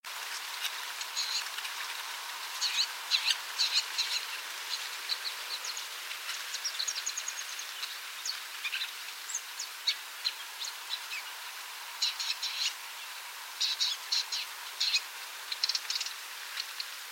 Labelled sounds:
Variable Sunbird (Cinnyris venustus)
- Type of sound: call
- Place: Igumbilo Ranch, Makete, Njombe, Mbeya Region, Tanzania
- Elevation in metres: 2600
- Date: 2018-12-26 14:00
- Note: Zoom H5 Telinga